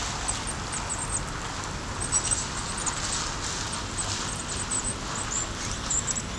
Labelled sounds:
Goldcrest (Regulus regulus)
- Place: Dresden Johannstadt (near Dresden), Sachsen, Germany
- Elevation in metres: 120
- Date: 2022-01-08 12:41